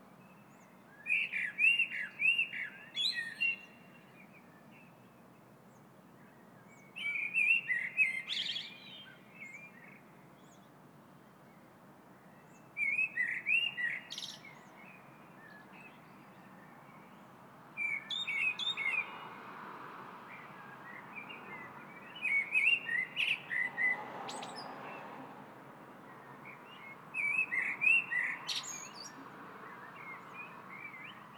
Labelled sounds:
Common Blackbird (Turdus merula)